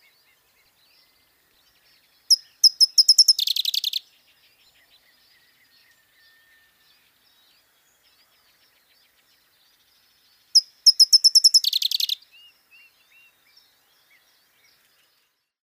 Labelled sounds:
California Towhee (Melozone crissalis)
- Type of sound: song